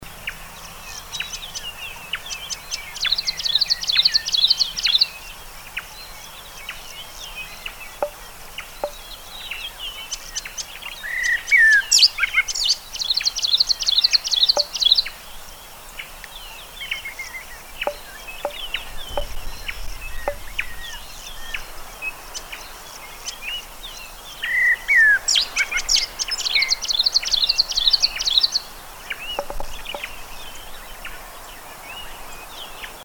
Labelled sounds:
Tiny Cisticola (Cisticola nana)
- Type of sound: song
- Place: /Commiphora/ brush at E side of road Dubuluk-Yabelo, Ethiopia
- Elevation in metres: 1550
- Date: 2011-11-12 12:21
- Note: Bird fairly high up in a tree whilst singing, at least at 7m. Occasionally, towards smaller bushes for feeding, not singing. Mark the song construction: "/chip-chip-chip, pause, treelee-te-treelee-te-treelee-.../" at 0:0s, 0:10s and 0:25s, unfortunately two times with /Turdus tephronotos/ mixed in. See XC128013